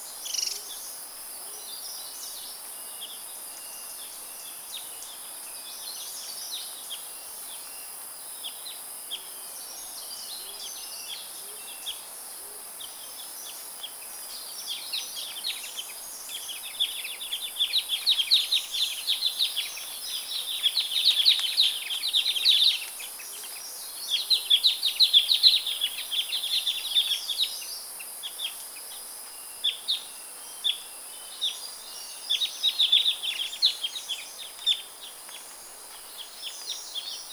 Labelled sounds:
Guadalcanal White-eye (Zosterops oblitus)
- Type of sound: call